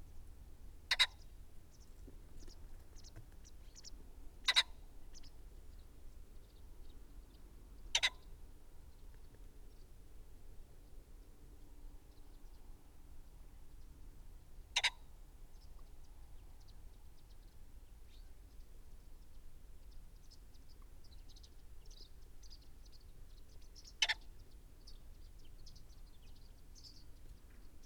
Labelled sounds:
Common Pheasant (Phasianus colchicus)
- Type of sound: call